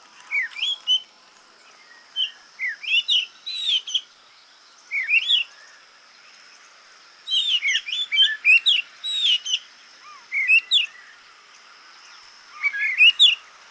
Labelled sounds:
Rufous-necked Laughingthrush (Pterorhinus ruficollis)